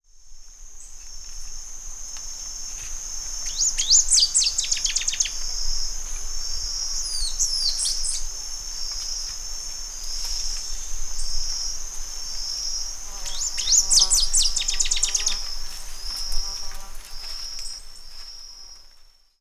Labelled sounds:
Choco Brushfinch (Atlapetes crassus)
- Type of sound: song
- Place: Montezuma Peak Road, Pueblo Rico, Risaralda, W Andes - Tatama National Park, Colombia
- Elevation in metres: 2000